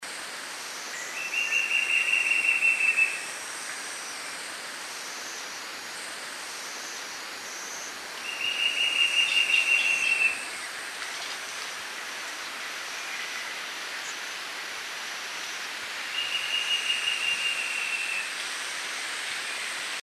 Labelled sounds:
East Amazonian Fire-eye (Pyriglena leuconota)
- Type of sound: song
- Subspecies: pernambucensis
- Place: Fazenda Riachão da Serra, Branquinha, Alagoas, Brazil
- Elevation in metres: 510
- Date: 2004-03-18 16:32
- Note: DCB 469-22b